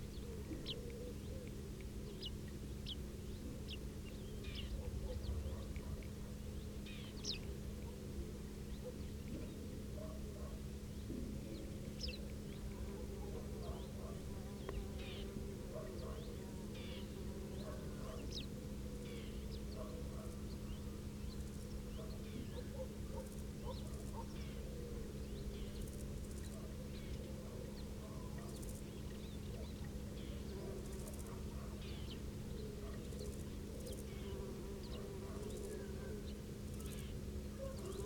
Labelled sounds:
Tawny Pipit (Anthus campestris)
- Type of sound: flight call